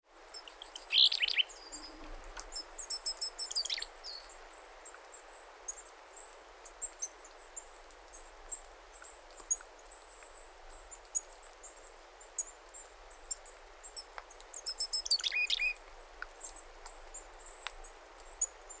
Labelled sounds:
Willow Tit (Poecile montanus)
- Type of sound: call
- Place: Gmina Lipowiec Kościelny, mławski, mazowieckie, Poland
- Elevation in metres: 170
- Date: 2017-02-25 09:30